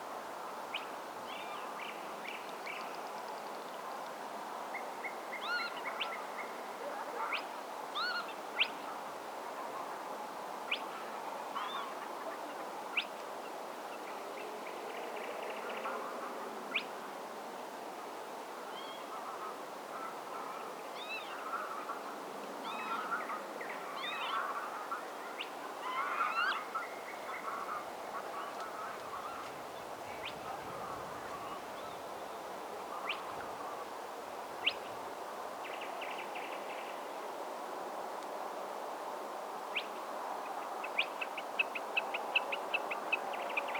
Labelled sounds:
Spotted Crake (Porzana porzana)
- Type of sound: song
- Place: Hammarö Municipality, Värmlands län, Sweden
- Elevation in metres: 50
- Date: 2021-05-13 22:34